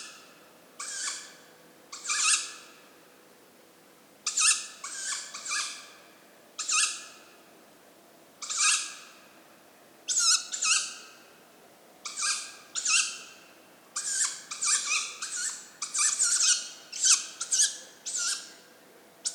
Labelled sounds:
Tawny Owl (Strix aluco)
- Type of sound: begging call